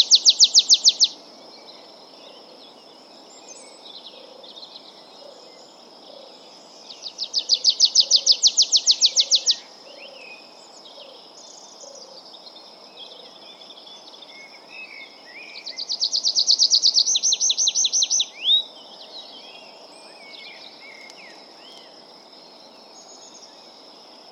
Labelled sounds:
Tree Pipit (Anthus trivialis)
- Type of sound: song